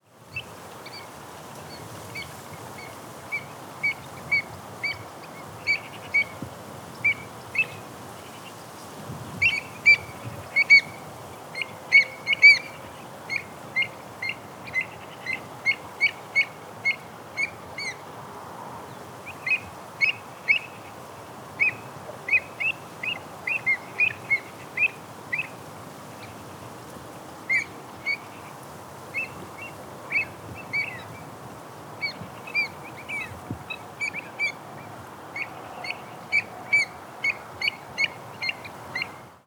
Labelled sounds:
Pied Avocet (Recurvirostra avosetta)
- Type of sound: flight call
- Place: Salinas da Ribeira do Almargem, Tavira, Faro, Portugal
- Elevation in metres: 0
- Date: 2021-08-05 10:01